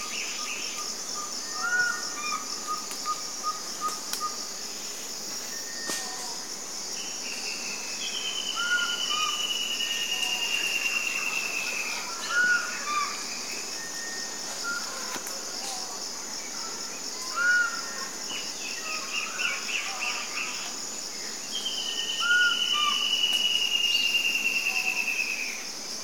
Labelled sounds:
Large-headed Flatbill (Ramphotrigon megacephalum)
- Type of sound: call
- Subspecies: bolivianum
- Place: Ramal do Noca, Rio Branco, Acre, Brazil
- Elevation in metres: 200
- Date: 2018-08-01 07:15